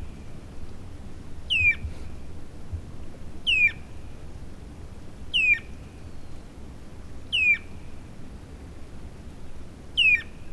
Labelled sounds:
Tawny Antpitta (Grallaria quitensis)
- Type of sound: song